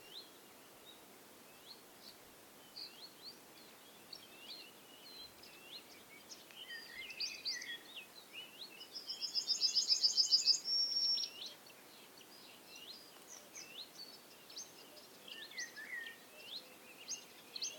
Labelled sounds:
Yellowhammer (Emberiza citrinella)
- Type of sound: song